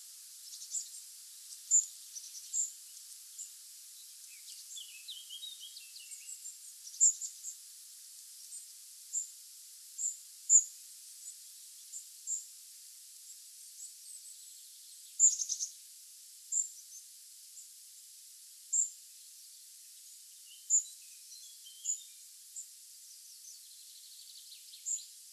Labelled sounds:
Eurasian Wren (Troglodytes troglodytes)
- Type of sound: begging call